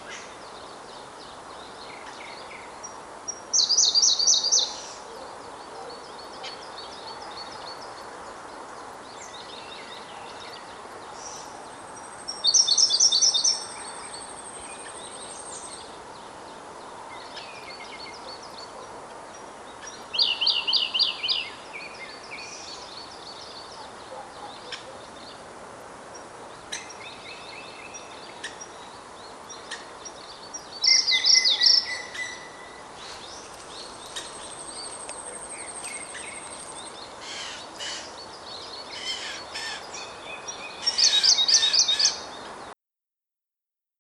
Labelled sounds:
Siberian Blue Robin (Larvivora cyane)
- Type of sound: song